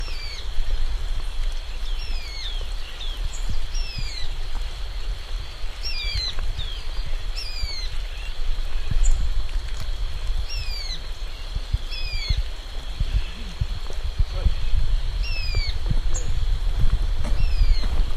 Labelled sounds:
Maranon Spinetail (Synallaxis maranonica)
- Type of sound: call
- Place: Tamborapa, Cajamarca, Peru
- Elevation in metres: 500
- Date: 2006-09-23 10:00
- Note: Took me a while, little skulkers!